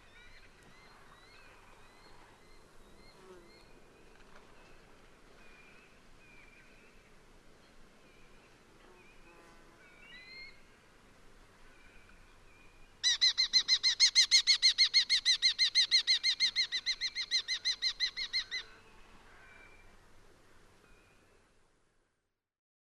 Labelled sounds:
Red-footed Falcon (Falco vespertinus)
- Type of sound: call